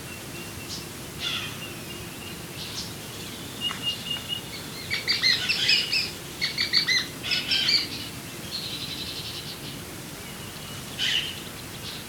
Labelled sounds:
Band-tailed Pigeon (Patagioenas fasciata)
- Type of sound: song